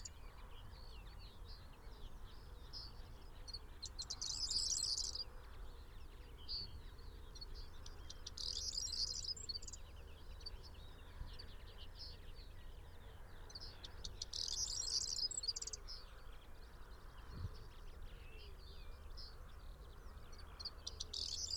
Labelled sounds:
Corn Bunting (Emberiza calandra)
- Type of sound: song